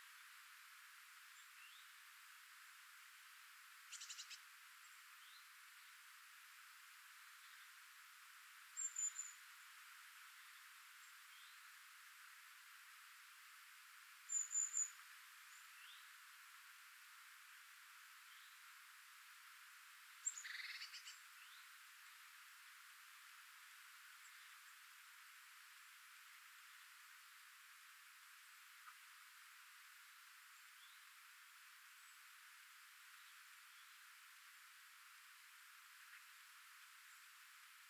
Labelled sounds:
Great Tit (Parus major)